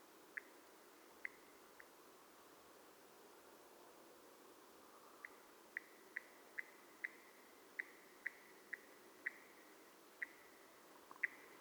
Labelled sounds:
European Nightjar (Caprimulgus europaeus)